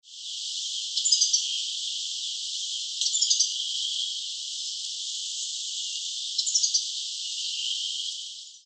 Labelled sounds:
African Dusky Flycatcher (Muscicapa adusta)
- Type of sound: call
- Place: Gwassi Hills, Kenya
- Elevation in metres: 2200
- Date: 2015-10-28 10:00
- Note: Song from one member of a pair in cool and humid, broken forest on the highest ridge. Rare and very local on this mountain; population surely 20-30 pairs at the most